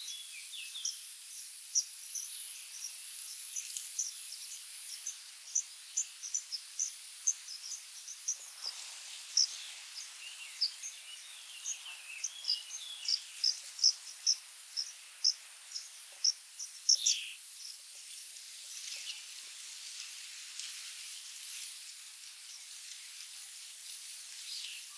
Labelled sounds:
Corn Bunting (Emberiza calandra)
- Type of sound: call